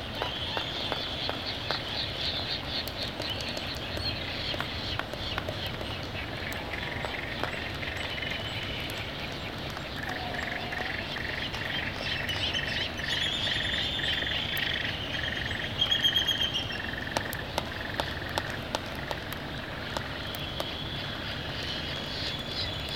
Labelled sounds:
Laysan Albatross (Phoebastria immutabilis)